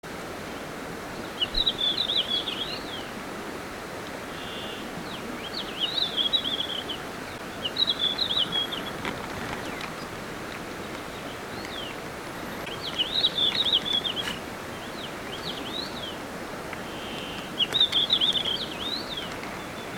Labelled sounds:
Red-flanked Bluetail (Tarsiger cyanurus)
- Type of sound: song
- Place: Momskiy Natsional'nyy Ulus, Sakha Republic, Russian Federation
- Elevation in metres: 460
- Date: 2021-06-11 03:00